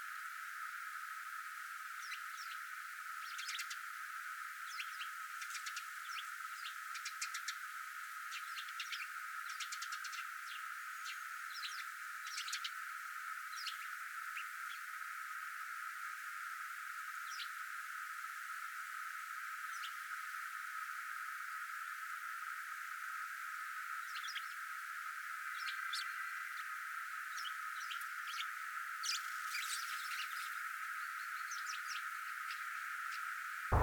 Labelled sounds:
Eurasian Tree Sparrow (Passer montanus)